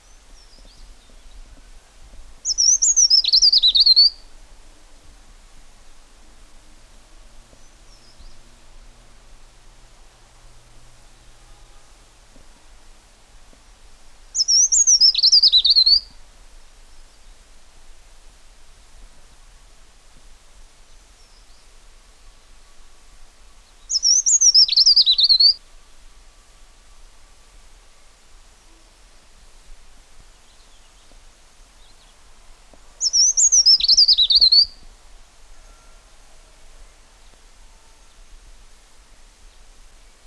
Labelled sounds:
Scaly-breasted Cupwing (Pnoepyga albiventer)
- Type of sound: song
- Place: Darjeeling, Darjeeling, West Bengal, India
- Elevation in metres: 2400
- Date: 1989-05-15 09:15